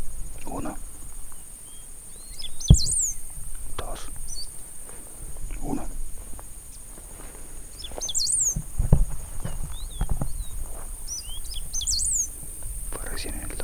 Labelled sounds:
Ibera Seedeater (Sporophila digiacomoi)